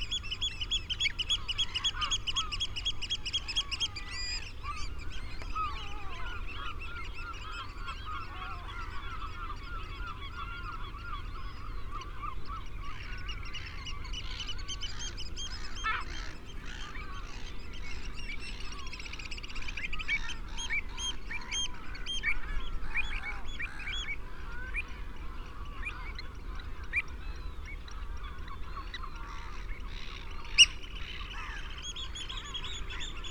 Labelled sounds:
Eurasian Oystercatcher (Haematopus ostralegus)